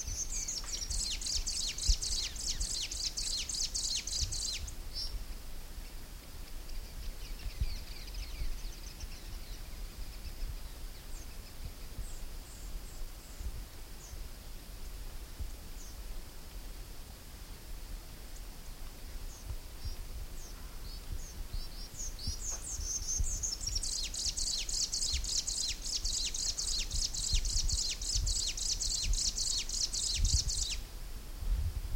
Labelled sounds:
Black-capped Tanager (Stilpnia heinei)
- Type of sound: song